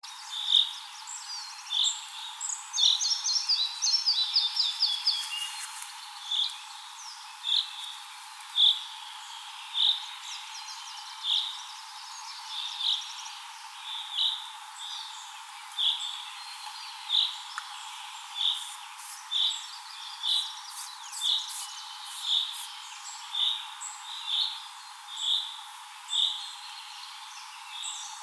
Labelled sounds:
Red-breasted Flycatcher (Ficedula parva)
- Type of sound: song
- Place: Urzhumka, Zvenigovsky District, Mari El Republic, Russian Federation
- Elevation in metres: 60
- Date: 2014-05-22 07:00